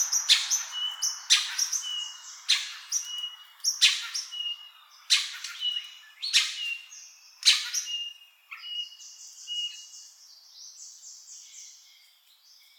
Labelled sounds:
Tooth-billed Bowerbird (Scenopoeetes dentirostris)